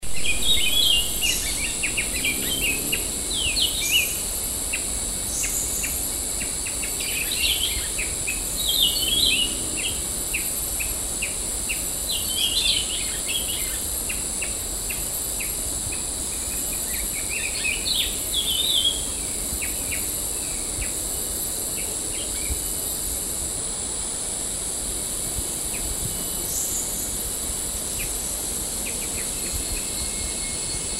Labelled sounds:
Puff-backed Bulbul (Euptilotus eutilotus)
- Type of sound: song
- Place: Rainforest Discovery Center, Canopy Tower, Sepilok, Sandakan, Sabah, Malaysia
- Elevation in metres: 300
- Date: 2009-06-05
- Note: Recorded from the canopy tower after playback